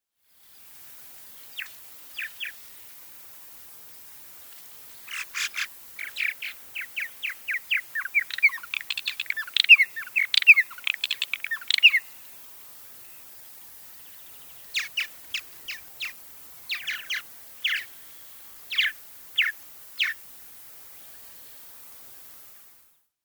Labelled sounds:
Purple Martin (Progne subis)
- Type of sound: song
- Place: Pine Creek Rd off Sunrise Hwy, Cleveland National Forest. San Diego Co, California, United States
- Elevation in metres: 1600
- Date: 2021-05-13 07:55
- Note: singing from nesting stump